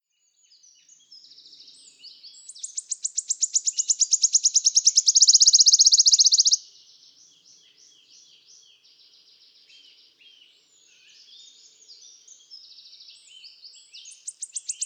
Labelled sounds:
Wood Warbler (Phylloscopus sibilatrix)
- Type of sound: song
- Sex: male
- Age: adult
- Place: Egmond-Binnen, Bergen, North Holland, Netherlands
- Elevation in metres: 20
- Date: 2020-05-15 08:30